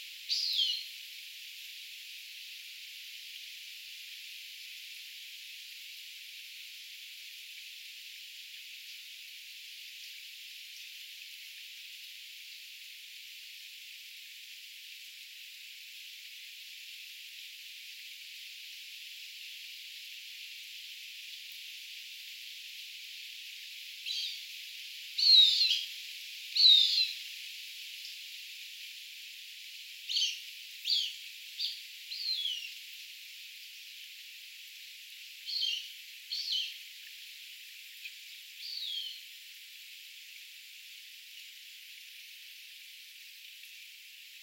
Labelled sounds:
Cooper's Hawk (Accipiter cooperii)
- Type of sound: call